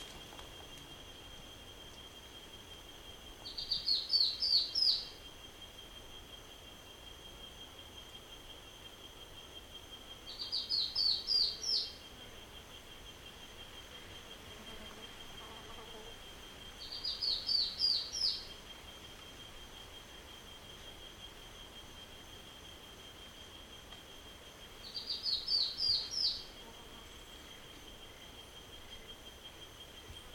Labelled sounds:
Black-throated Antbird (Myrmophylax atrothorax)